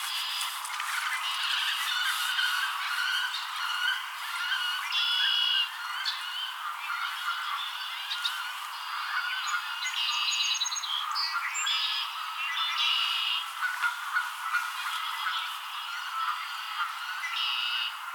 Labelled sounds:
Wood Duck (Aix sponsa)
- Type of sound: call
- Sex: female
- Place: Ernest L. Oros Park (near Woodbridge Township), Middlesex County, New Jersey, United States
- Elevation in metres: 0
- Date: 2022-03-26 08:00